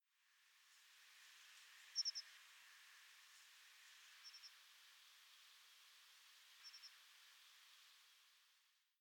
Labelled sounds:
Dunnock (Prunella modularis)
- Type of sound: nocturnal flight call
- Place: Baix Camp (near Riudecols), Tarragona, Catalunya, Spain
- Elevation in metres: 320
- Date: 2020-10-17 07:30